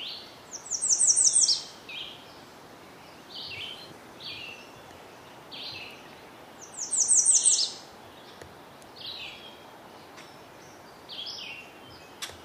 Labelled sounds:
American Redstart (Setophaga ruticilla)
- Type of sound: song